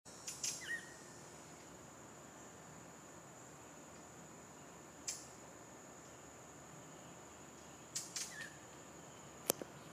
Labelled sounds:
Brown Thrasher (Toxostoma rufum)
- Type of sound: call
- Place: Valdosta, Lowndes County, Georgia, United States
- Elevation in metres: 70
- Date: 2016-09-24 09:30
- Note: Only alteration was cut to length and converted from M4a to MP3. Mixed forest near a small stream. Overgrowth area is quite dark. Thrushes and Brown Thrashers were spotted in the area